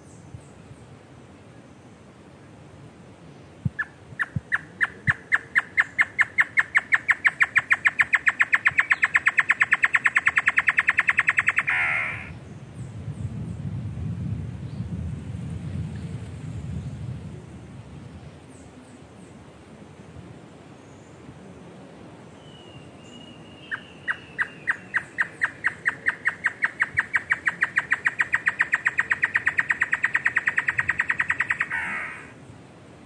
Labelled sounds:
Great Antshrike (Taraba major)
- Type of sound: song